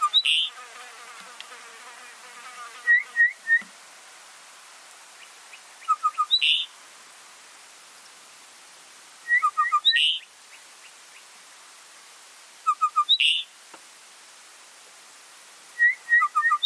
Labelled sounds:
Bokmakierie (Telophorus zeylonus)
- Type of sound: call